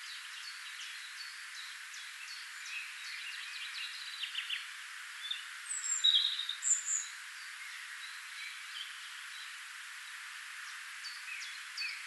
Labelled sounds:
European Robin (Erithacus rubecula)
- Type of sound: song